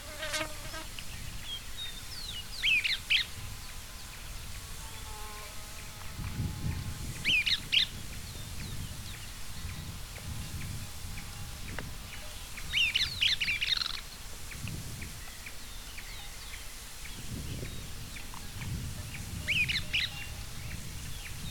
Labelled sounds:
Lesser Wagtail-Tyrant (Stigmatura napensis)
- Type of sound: duet